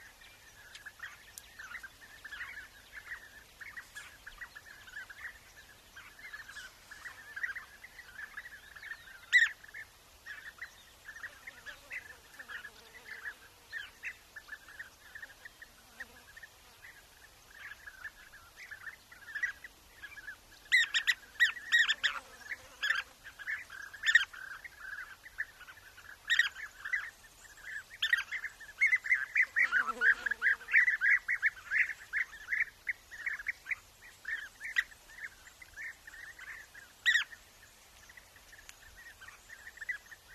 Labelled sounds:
European Bee-eater (Merops apiaster)